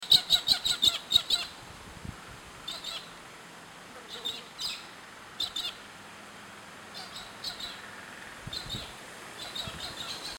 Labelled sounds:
Galah (Eolophus roseicapilla)
- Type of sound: call
- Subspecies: albiceps
- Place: Wyperfeld National Park (near Yaapeet), Victoria, Australia
- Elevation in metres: 80
- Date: 2012-03-20 11:00
- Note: Two birds calling while flying away